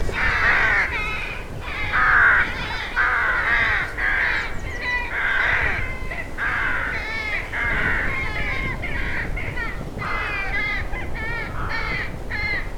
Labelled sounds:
Rook (Corvus frugilegus)
- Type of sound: flight call
- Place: Buckenham Marshes, Norfolk, United Kingdom
- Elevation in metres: 0
- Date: 2017-04-17 10:30